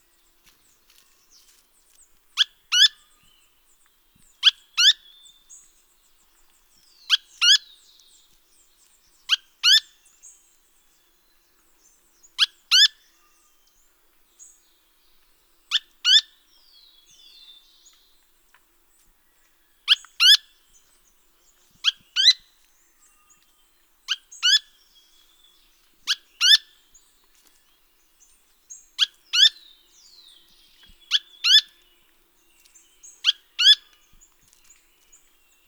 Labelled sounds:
Azara's Spinetail (Synallaxis azarae)
- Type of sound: song